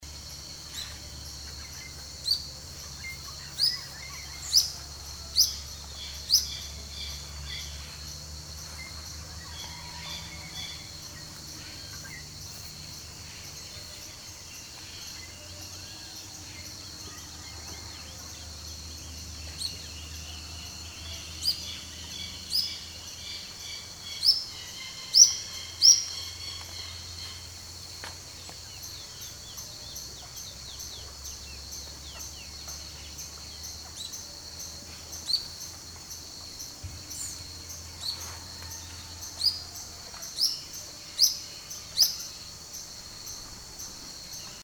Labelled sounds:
Olive-faced Flatbill (Tolmomyias viridiceps)
- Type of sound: call
- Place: Finca San Jorge, Morelia/Caquetá, Colombia
- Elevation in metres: 240
- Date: 2021-04-25 07:00